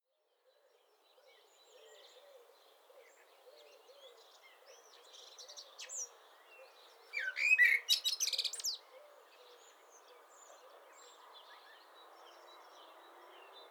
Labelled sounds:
Common Blackbird (Turdus merula)
- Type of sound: song
- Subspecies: merula
- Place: Hochdorf / Enz, Baden-Württemberg, Germany
- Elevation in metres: 360
- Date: 2022-03-20 08:06